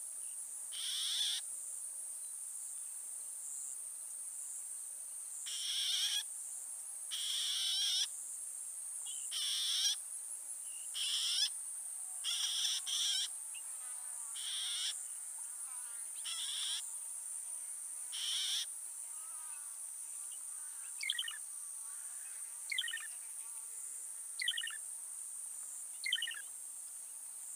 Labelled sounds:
Loggerhead Shrike (Lanius ludovicianus)